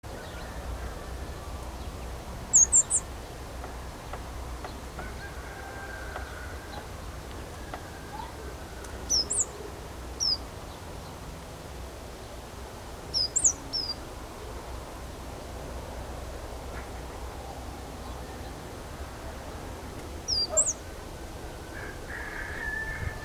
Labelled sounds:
Coal Tit (Periparus ater)
- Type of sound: call
- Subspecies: ater
- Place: Pochinok-Bybyt', Komsomol'skiy Rayon, Chuvashia, Russian Federation
- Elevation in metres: 130
- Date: 2019-09-22 09:00